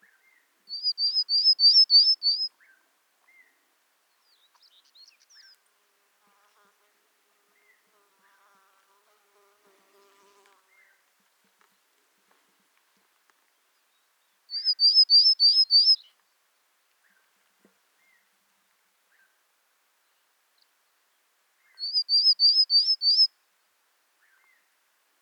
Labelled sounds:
Rosy Pipit (Anthus roseatus)
- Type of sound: song